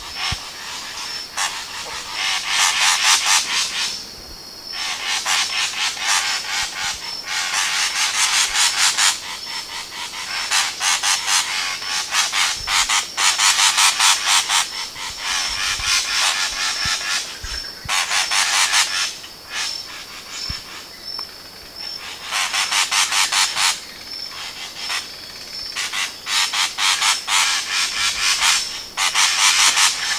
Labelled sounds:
Red-throated Ant Tanager (Habia fuscicauda)
- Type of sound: call